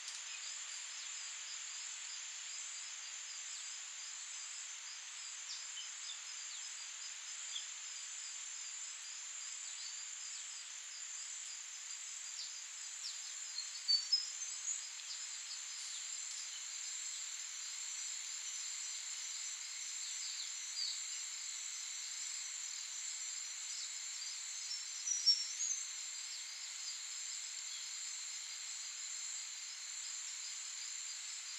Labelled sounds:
Grey Fantail (Rhipidura albiscapa)
- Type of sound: song